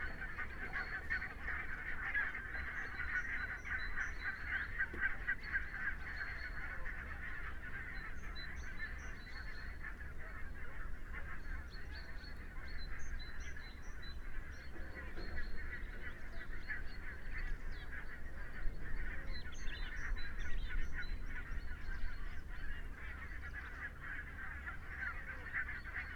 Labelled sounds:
Barnacle Goose (Branta leucopsis)